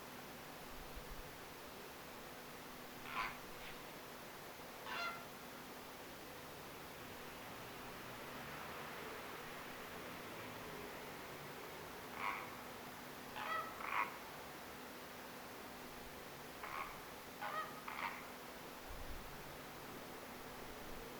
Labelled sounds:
Greater Flamingo (Phoenicopterus roseus)
- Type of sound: nocturnal flight call
- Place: Valencia city, Comunidad Valenciana, Spain
- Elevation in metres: 10
- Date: 2020-05-27 00:54
- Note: Nocturnal recording in the city. Unedited